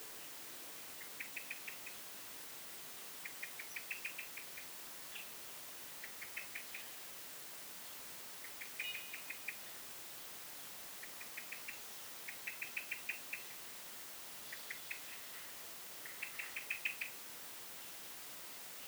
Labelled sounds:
Common Blackbird (Turdus merula)
- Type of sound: alarm call, call
- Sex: female
- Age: adult
- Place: Dirigentvägen, Sweden
- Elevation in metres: 30
- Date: 2024-01-10 13:03
- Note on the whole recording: Adult female blackbird arriving at feeding station and land on a branch. She is mildly irritated/excited. Maybe because of a nearby magpie